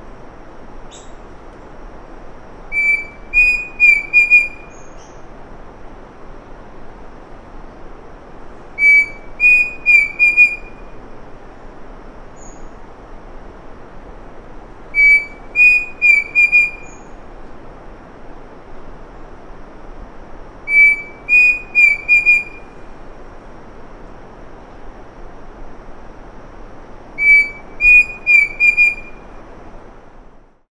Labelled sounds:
Pavonine Cuckoo (Dromococcyx pavoninus)
- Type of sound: song